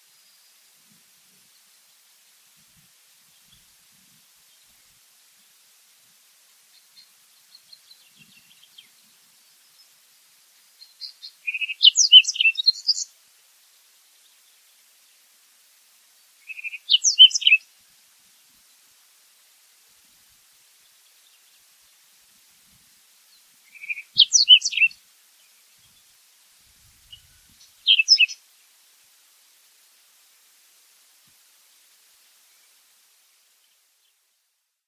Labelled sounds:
Whinchat (Saxicola rubetra)
- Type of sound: song